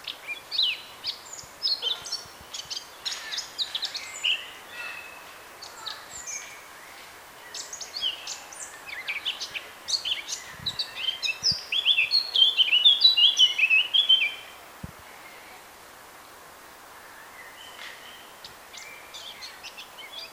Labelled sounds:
Eurasian Blackcap (Sylvia atricapilla)
- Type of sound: song